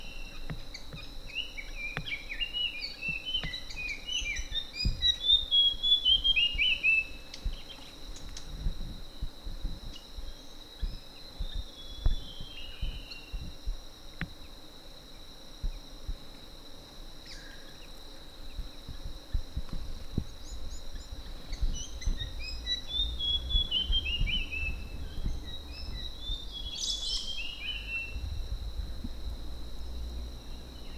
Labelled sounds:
Streak-breasted Fantail (Rhipidura dedemi)
- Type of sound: song
- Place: Waensela, Gunung Binaiya, Seram, Maluku, Indonesia
- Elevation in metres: 1800
- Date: 2013-02-10 10:00